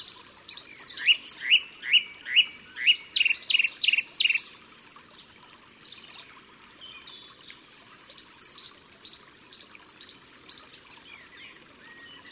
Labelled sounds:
Song Thrush (Turdus philomelos)
- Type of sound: song